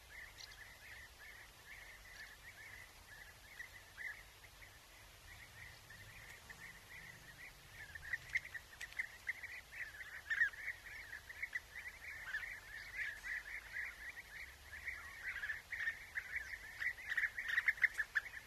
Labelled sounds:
European Bee-eater (Merops apiaster)